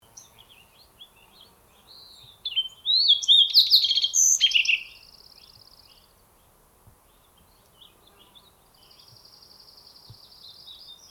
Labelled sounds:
Thick-billed Fox Sparrow (Passerella megarhyncha)
- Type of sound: song
- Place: Sierra Nevada (near Markleeville), Alpine County, California, United States
- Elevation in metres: 2100
- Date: 2021-06-28 10:00